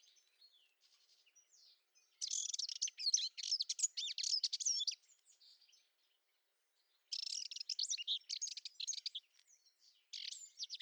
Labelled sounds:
Moltoni's Warbler (Curruca subalpina)